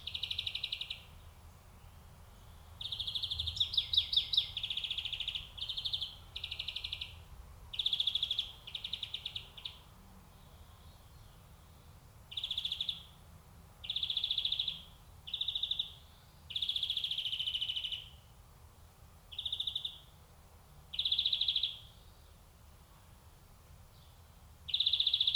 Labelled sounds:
European Greenfinch (Chloris chloris)
- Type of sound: song